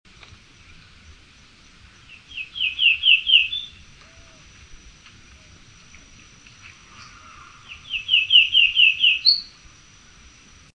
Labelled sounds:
Golden Vireo (Vireo hypochryseus)
- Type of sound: song
- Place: San Francisco, Nayarit, Mexico
- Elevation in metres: 20
- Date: 1998-03-13 00:00